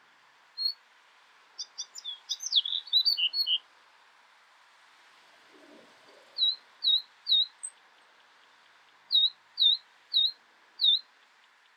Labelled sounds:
Blyth's Reed Warbler (Acrocephalus dumetorum)
- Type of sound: song